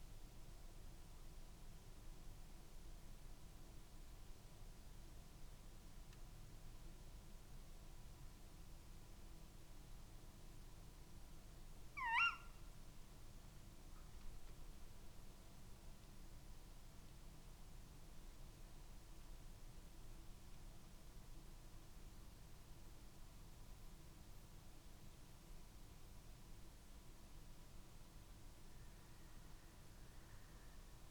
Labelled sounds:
Tawny Owl (Strix aluco)